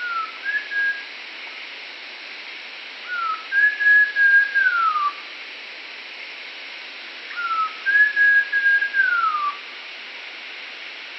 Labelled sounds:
Black-throated Wren-Babbler (Turdinus atrigularis)
- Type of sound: song